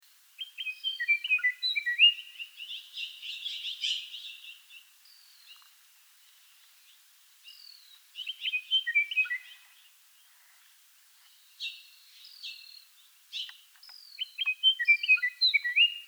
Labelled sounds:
Scott's Oriole (Icterus parisorum)
- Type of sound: song
- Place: South Fork Cave Creek Canyon, Chiricahua Mountains, Cochise County, Arizona, United States
- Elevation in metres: 1500
- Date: 2020-05-19 06:38